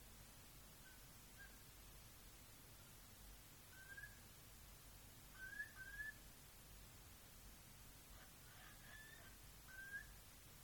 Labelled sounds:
Eurasian Curlew (Numenius arquata)
- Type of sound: nocturnal flight call
- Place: Region Hannover (near Uetze), Niedersachsen, Germany
- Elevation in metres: 60
- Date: 2021-08-23 03:30
- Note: Tascam DR-05X – Unattended NocMiG recording - not modified